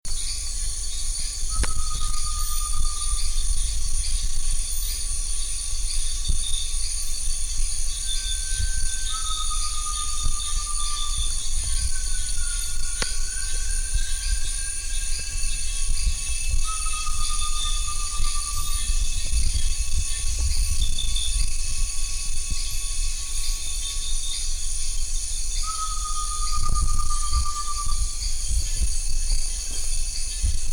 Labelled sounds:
Amazonian Pygmy Owl (Glaucidium hardyi)
- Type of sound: song
- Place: Amazon Manu Lodge, Peru
- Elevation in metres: 280
- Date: 2005-10-30 17:45